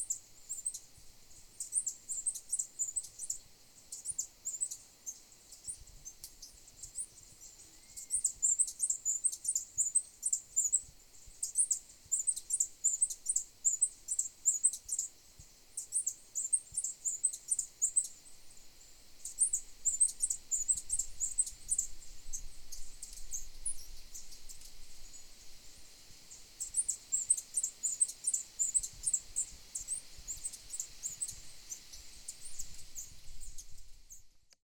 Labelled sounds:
Emerald-chinned Hummingbird (Abeillia abeillei)
- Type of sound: song
- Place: Juayua, Sonsonate, El Salvador
- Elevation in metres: 1800
- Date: 2016-11-05 06:00
- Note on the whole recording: Seems to be like a territorial song. The bird perched somewhat at low height and sing. He used to fly to another perch and sing and go back and so on